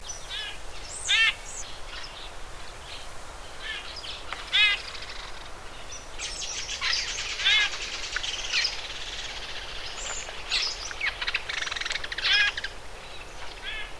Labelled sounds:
Black-vented Oriole (Icterus wagleri)
- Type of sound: call
- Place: Monte Alban, Oaxaca, Mexico
- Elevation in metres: 1500
- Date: 2001-03-13 09:00
- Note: ID certainty 100%. (Archiv. tape 122 side A track 22 seq. A)